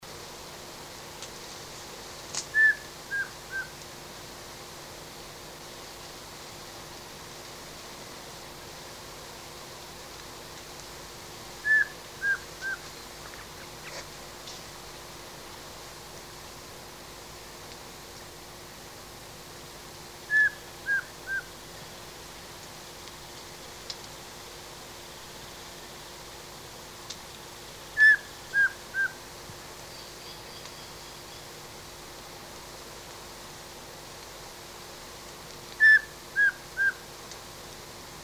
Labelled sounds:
Red-and-white Antpitta (Grallaria erythroleuca)
- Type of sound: song
- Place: Cusco: below Abra Málaga: Canchaillo: San Luis restaurant, Peru
- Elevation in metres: 3000
- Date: 1983-12-04